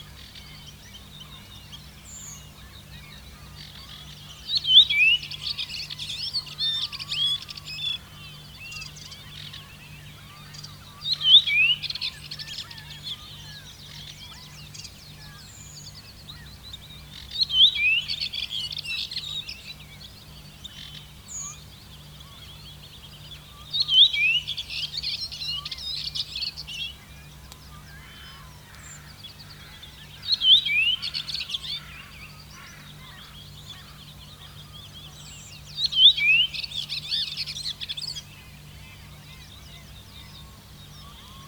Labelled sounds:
Redwing (Turdus iliacus)
- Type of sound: song